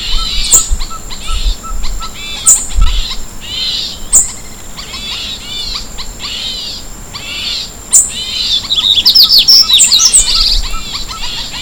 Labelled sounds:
Ferruginous Pygmy Owl (Glaucidium brasilianum)
- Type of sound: song